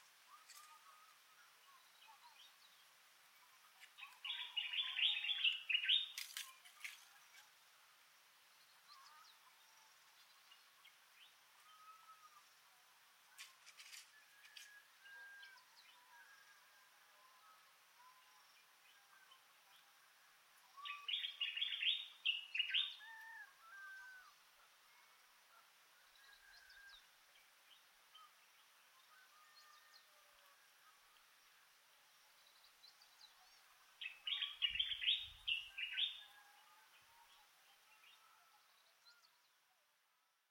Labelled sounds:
Common Bulbul (Pycnonotus barbatus)
- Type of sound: song